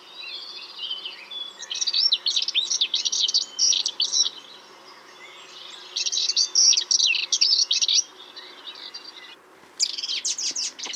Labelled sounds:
Moltoni's Warbler (Curruca subalpina)
- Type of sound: song